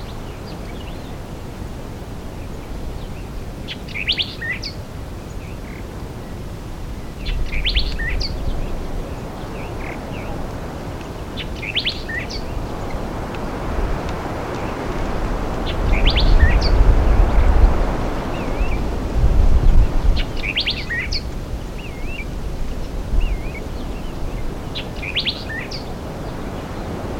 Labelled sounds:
White-eyed Vireo (Vireo griseus)
- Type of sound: song